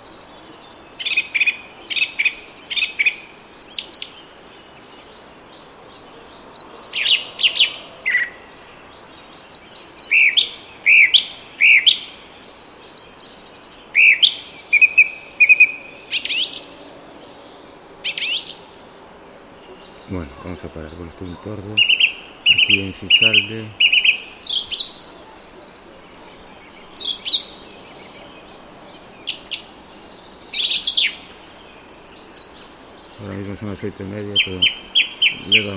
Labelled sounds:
Song Thrush (Turdus philomelos)
- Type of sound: song